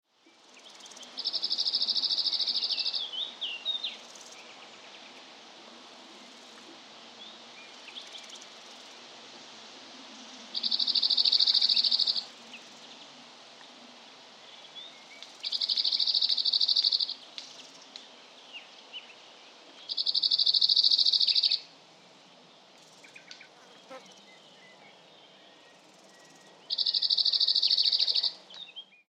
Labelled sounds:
Cirl Bunting (Emberiza cirlus)
- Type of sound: song
- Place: Ribeiras do Támega, Tamaguelos, Oímbra, Galicia, Spain
- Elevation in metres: 360
- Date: 2022-05-13 17:00